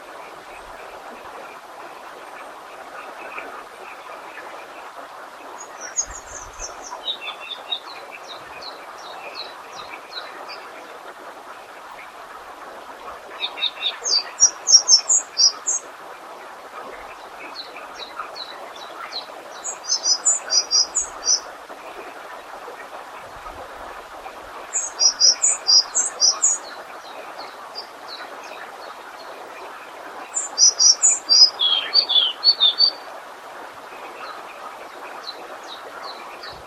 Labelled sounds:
Semicollared Flycatcher (Ficedula semitorquata)